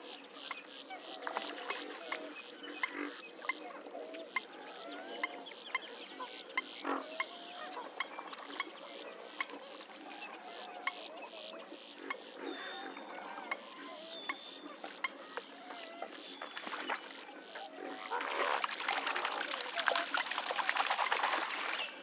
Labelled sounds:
Purple Gallinule (Porphyrio martinica)